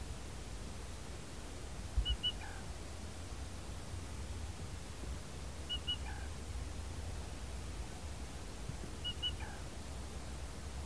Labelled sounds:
Black Rail (Laterallus jamaicensis)
- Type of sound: song